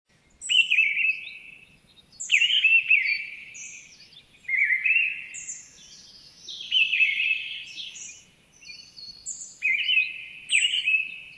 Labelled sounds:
Mistle Thrush (Turdus viscivorus)
- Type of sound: song
- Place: Oder-Spree (near Tauche), Brandenburg, Germany
- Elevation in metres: 60
- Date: 2018-05-19 05:22